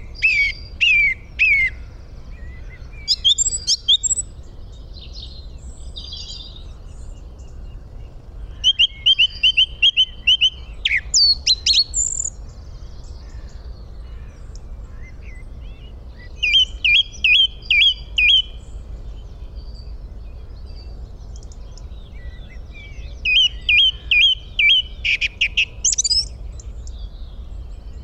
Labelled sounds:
Song Thrush (Turdus philomelos)
- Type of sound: song